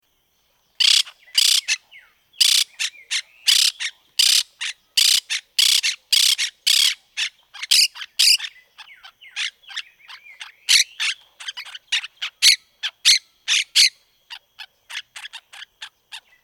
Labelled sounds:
Monk Parakeet (Myiopsitta monachus)
- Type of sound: call
- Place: Fazenda Santa Tereza, Rio Pixaim, Mato Grosso, Brazil
- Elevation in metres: 110
- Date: 2012-10-13 14:00
- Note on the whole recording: natural vocalizations; calls from a small flock of birds perched in a large tree at the edge of a river